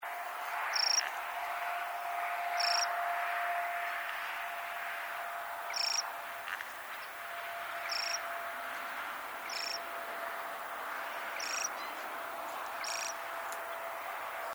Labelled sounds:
Iberian Grey Shrike (Lanius meridionalis)
- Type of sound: call, song
- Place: El Segrià (near Alfés), Catalunya, Spain
- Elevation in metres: 240
- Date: 2020-01-25 09:30